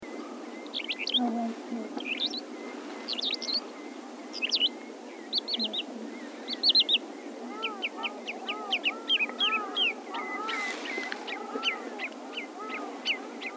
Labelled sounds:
Tibetan Lark (Melanocorypha maxima)
- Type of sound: song
- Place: Sichuan; Flower Lake on the edge of the Tibetan Plateau, nr Ruo Er Gai, China
- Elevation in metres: 3400
- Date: 2012-05-29 11:30
- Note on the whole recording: Singing from an estimated 200-400m above the ground: the flight song lasts for a considerable time (probably 5-10 minutes) and includes much mimicry (e.g. Common Redshank on this particular cut). This cut is the first half of a two part recording